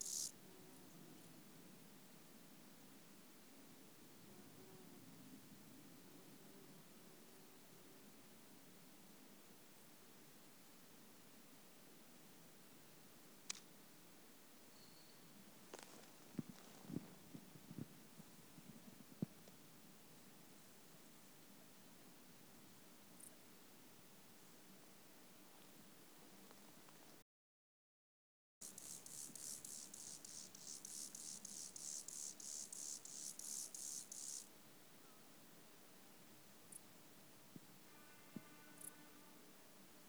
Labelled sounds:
Chorthippus mollis
- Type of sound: calling song